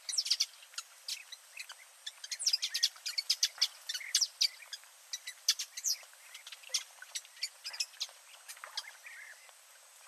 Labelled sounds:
Black-headed Weaver (Ploceus melanocephalus)